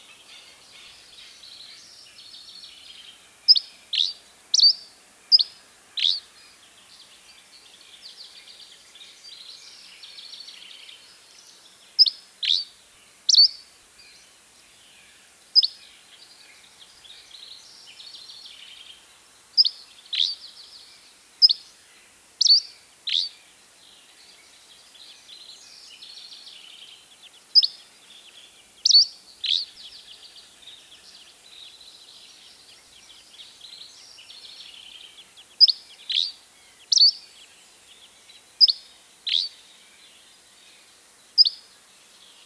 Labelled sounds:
American Dusky Flycatcher (Empidonax oberholseri)
- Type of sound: song